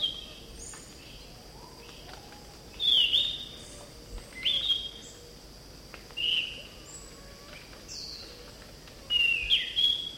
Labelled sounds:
Orange-sided Thrush (Geokichla peronii)
- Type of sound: song